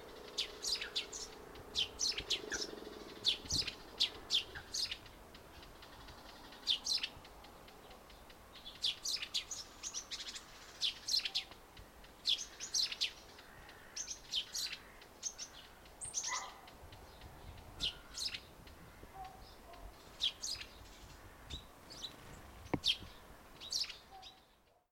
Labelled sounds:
Eurasian Tree Sparrow (Passer montanus)
- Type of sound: call